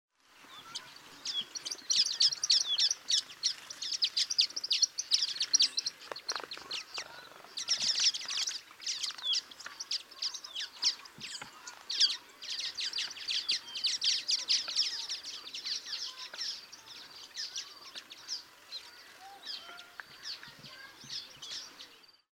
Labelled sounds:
Common Waxbill (Estrilda astrild)
- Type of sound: call
- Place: Goba area, Ethiopia
- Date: 2015-12-09 17:30